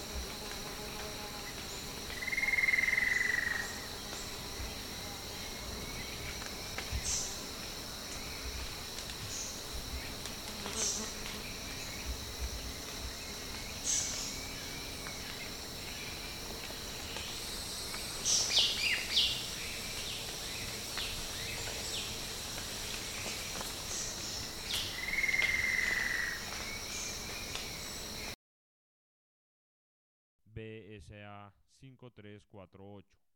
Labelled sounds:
Spot-backed Antwren (Herpsilochmus dorsimaculatus)